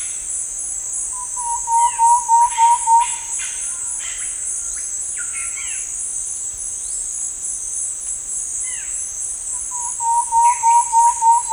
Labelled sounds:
Thrush-like Antpitta (Myrmothera campanisona)
- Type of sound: song